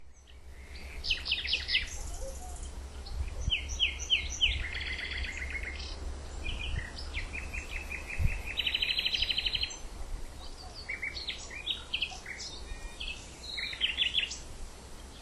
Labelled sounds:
Common Nightingale (Luscinia megarhynchos)
- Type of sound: song
- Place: Italy Santeramo in Colle, Province of Bari, Apulia, Italy
- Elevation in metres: 420
- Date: 2013-05-05 19:05